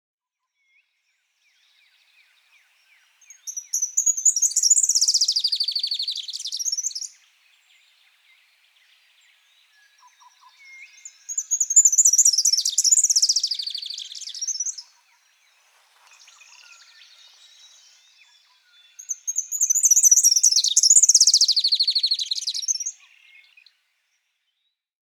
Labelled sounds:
Splendid Fairywren (Malurus splendens)
- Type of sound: song
- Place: Nombinnie Nature Reserve, New South Wales, Australia
- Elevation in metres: 160
- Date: 2021-10-08 08:00